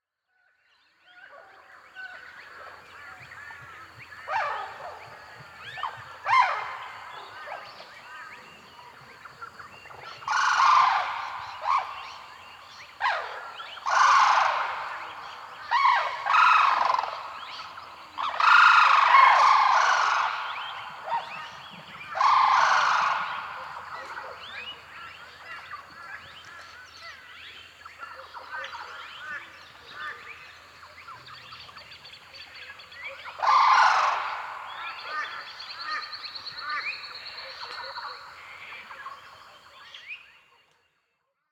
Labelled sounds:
Sarus Crane (Antigone antigone)
- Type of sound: call
- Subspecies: gillae
- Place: Chong Swamp, Oyala-Thumutang NP, Queensland, Australia
- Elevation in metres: 70
- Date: 2018-08-31 08:00